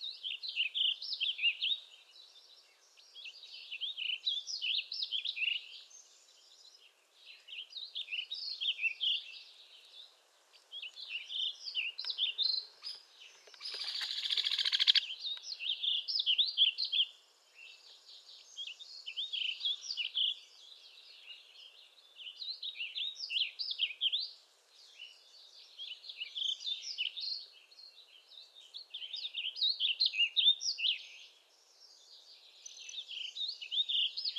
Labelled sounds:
Warbling Vireo (Vireo gilvus)
- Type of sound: song